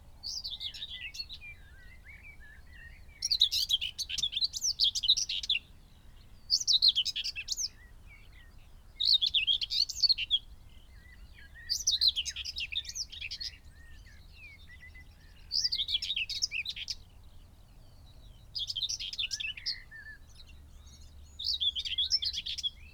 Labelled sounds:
Common Whitethroat (Curruca communis)
- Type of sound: song